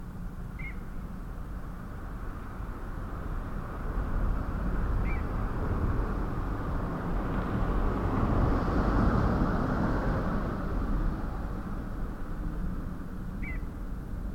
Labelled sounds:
Little Bittern (Ixobrychus minutus)
- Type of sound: flight call
- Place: Kortrijk, West-Vlaanderen, Vlaanderen, Belgium
- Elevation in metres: 20
- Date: 2019-07-23 02:30